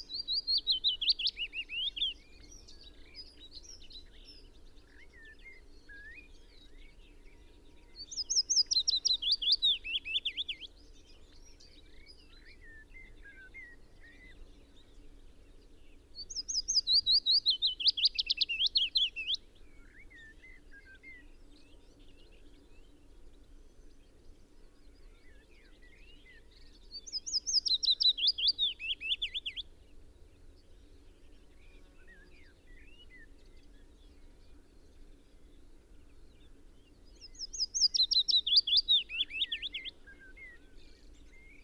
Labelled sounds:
Willow Warbler (Phylloscopus trochilus)
- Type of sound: song